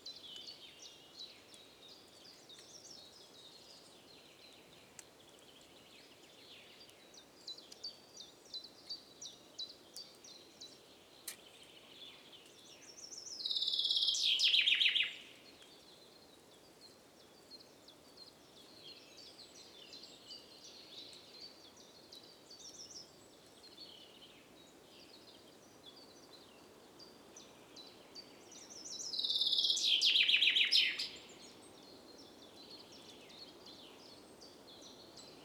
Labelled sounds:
Common Chaffinch (Fringilla coelebs)
- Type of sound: song